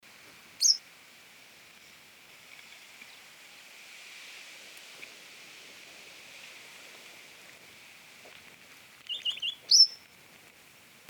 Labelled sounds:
Cape Wagtail (Motacilla capensis)
- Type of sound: call
- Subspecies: capensis
- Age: adult
- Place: Cape of Good Hope NP, Western Cape, South Africa
- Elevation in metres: 120
- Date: 2019-10-18 12:21